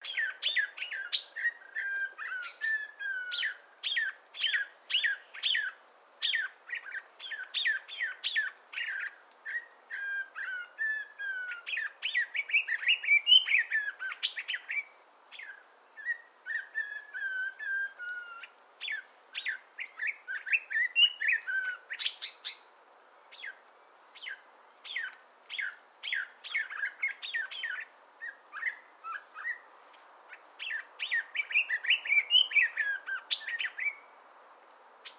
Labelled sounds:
Grey-headed Bristlebill (Bleda canicapillus)
- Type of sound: song
- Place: Shai Hills Resource Reserve, Ghana
- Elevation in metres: 80
- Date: 2022-12-29 10:00